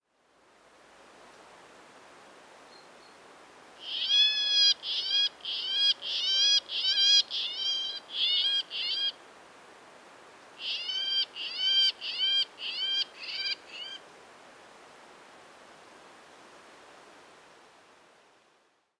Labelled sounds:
Great Grey Shrike (Lanius excubitor)
- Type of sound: alarm call
- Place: Sääre, Saaremaa Parish, Saare County, Estonia
- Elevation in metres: 0
- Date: 2021-10-14 09:30